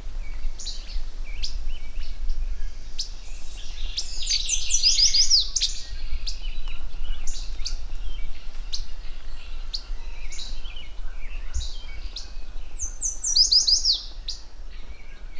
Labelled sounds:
American Yellow Warbler (Setophaga aestiva)
- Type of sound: song